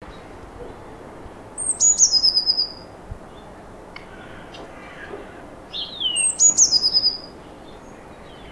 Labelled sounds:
Eurasian Blue Tit (Cyanistes caeruleus)
- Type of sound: song
- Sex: male
- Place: Great Britain (near Saint Mellons), Cardiff, Wales, United Kingdom
- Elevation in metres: 10
- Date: 2021-02-26 15:02
- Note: Same bird and location as XC625772